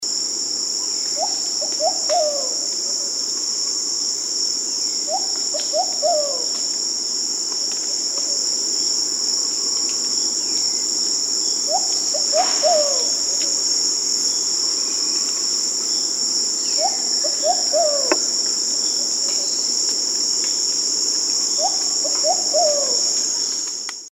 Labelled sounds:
Plumbeous Pigeon (Patagioenas plumbea)
- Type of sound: song
- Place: Parque Nacional da Amazônia, Brazil
- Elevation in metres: 50
- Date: 2000-11-21
- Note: Transitional forest beside igarapé